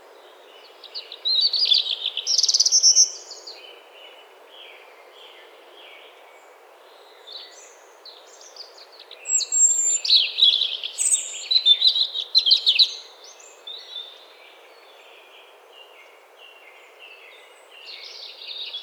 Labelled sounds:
European Robin (Erithacus rubecula)
- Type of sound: song